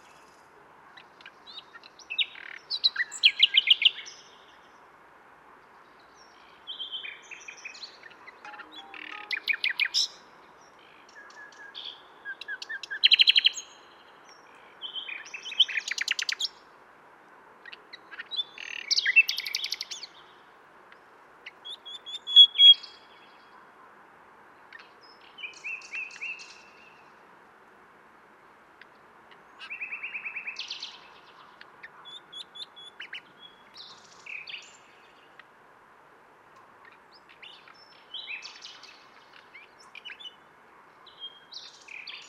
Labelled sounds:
Common Nightingale (Luscinia megarhynchos)
- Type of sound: song